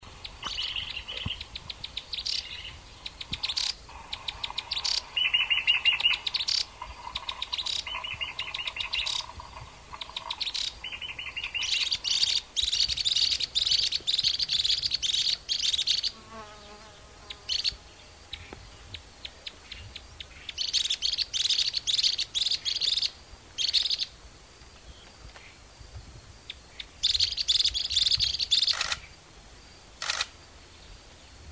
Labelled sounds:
Rufous-sided Pygmy Tyrant (Euscarthmus rufomarginatus)
- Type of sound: song
- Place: Emas National Park, Goias state, Brazil
- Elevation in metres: 900
- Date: 2009-05-04